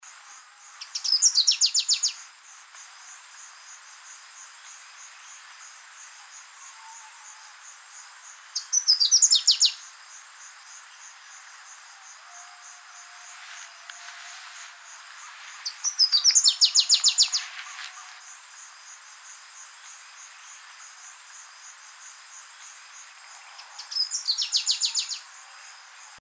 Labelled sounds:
Variable Sunbird (Cinnyris venustus)
- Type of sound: song
- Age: adult
- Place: Coagri, Quinhámel, Biombo, Guinea-Bissau
- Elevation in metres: 10
- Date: 0019-03-19 19:00
- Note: Editing: High-pass filter, some amplification, some noise reduction. Equipment: Olympus WS-822 digital recorder with internal microphone